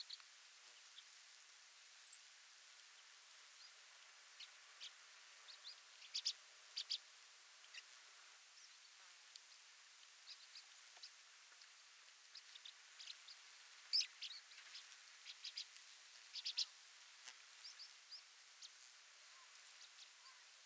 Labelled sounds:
European Rock Pipit (Anthus petrosus)